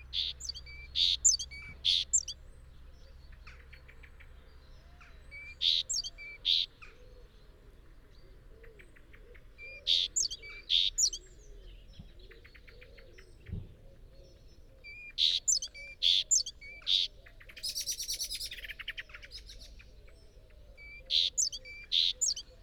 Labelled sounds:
Great Tit (Parus major)
- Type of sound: call